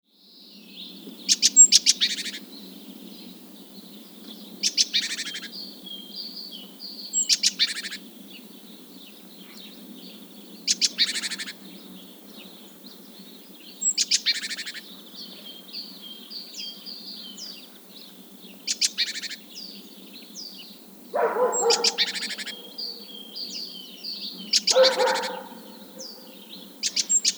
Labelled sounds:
Great Tit (Parus major)
- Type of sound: call
- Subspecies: major
- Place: Melkefoss, Sør-Varanger, Finnmark, Norway
- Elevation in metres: 30
- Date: 2016-04-05 18:01